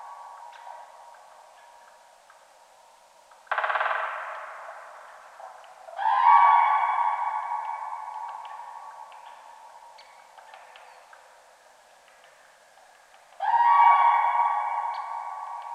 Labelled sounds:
Common Crane (Grus grus)